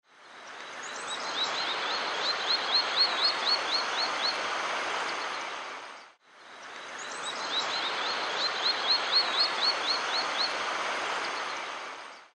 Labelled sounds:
Spotted Sandpiper (Actitis macularius)
- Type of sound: flight call
- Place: Río Alamor, Zapotillo, Loja, Ecuador
- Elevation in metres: 190
- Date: 2015-12-03 07:00
- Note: Repeat the same song two times